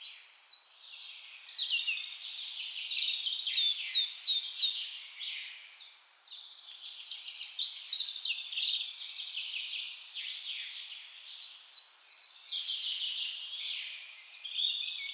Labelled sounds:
Willow Tit (Poecile montanus)
- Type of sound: song